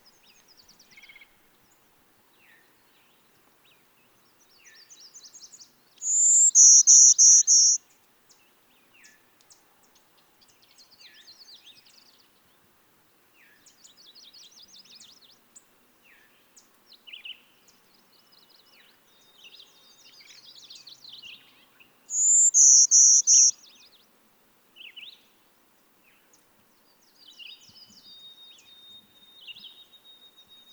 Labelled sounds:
Golden-winged Warbler (Vermivora chrysoptera)
- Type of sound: song